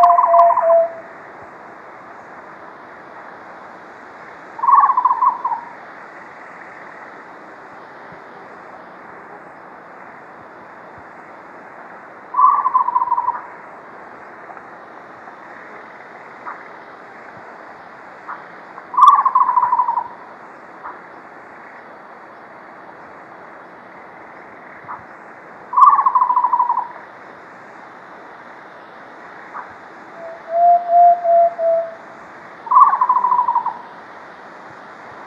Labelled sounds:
Thrush-like Antpitta (Myrmothera campanisona)